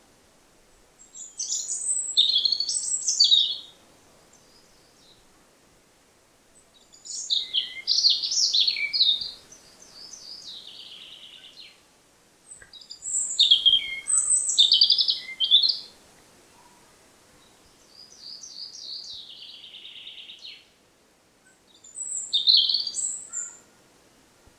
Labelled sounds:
European Robin (Erithacus rubecula)
- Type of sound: song
- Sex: male
- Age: adult
- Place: Municipality of Medvedja (near Drence), Jablanički okrug, Serbia
- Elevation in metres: 600
- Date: 2019-05-10 09:00